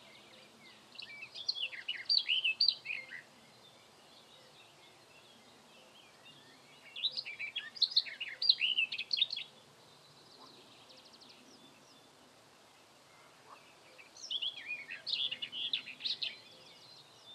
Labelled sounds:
Barred Warbler (Curruca nisoria)
- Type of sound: song